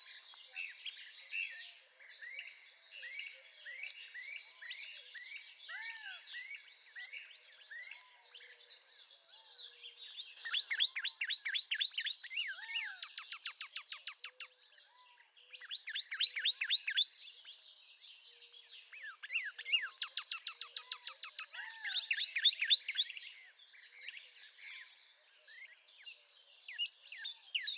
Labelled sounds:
Northern Cardinal (Cardinalis cardinalis)
- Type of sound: call, song
- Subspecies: superbus
- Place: Portal, Arizona, United States
- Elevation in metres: 1400
- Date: 2022-05-20 04:51